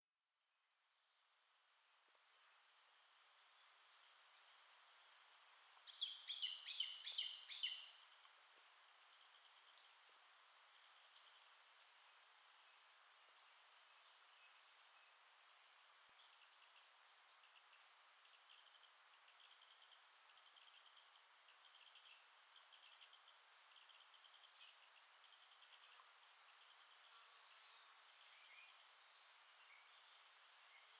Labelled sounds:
Andaman Serpent Eagle (Spilornis elgini)
- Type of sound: flight call
- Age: adult
- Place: Manipur Parvat National Park (aka Mt Harriet) - along road to summit, India
- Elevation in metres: 360
- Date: 2022-12-13 09:00